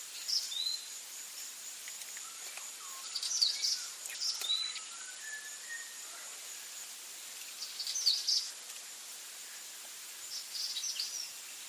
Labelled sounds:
Black Grasswren (Amytornis housei)
- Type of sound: call, song
- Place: Little Merten Falls, Mitchell Plateau, Australia
- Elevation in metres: 170
- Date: 2016-05-18 08:21
- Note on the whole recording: Fairly recently burnt habitat; sandstone outcrop on southern side of Little Merten Falls. Three individuals together, including one male (singing). Recording amplified, and noise from camera shutters removed, so the spacing between call phrases in the recording is slightly shorter than in reality (by less than a second generally)